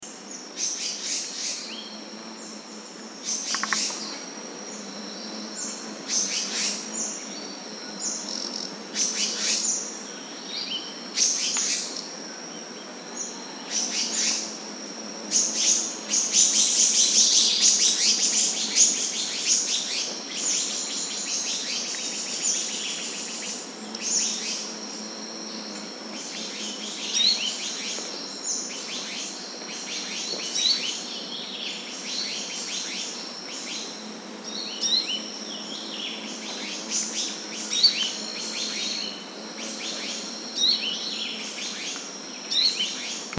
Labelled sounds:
Black-naped Monarch (Hypothymis azurea)
- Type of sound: call
- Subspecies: symmixta
- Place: Kisol, Flores, Indonesia
- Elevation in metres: 160
- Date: 2012-08-13 09:00
- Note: This seems to be two birds interacting